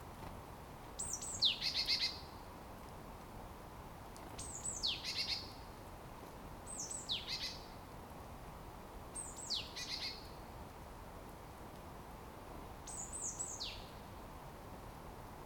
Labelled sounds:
Great Tit (Parus major)
- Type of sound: song
- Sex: male
- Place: Sirgumetsa, Luunja Parish, Tartu maakond, Estonia
- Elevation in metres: 60
- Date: 2020-02-08 10:30
- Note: Same bird as in XC525897 High-pass filter 200 Hz to reduce recorder handling noise